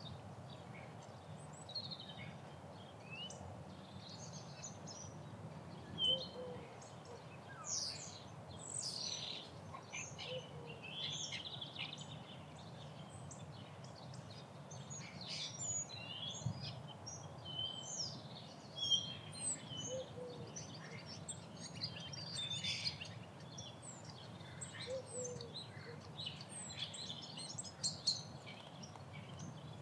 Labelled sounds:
Common Starling (Sturnus vulgaris)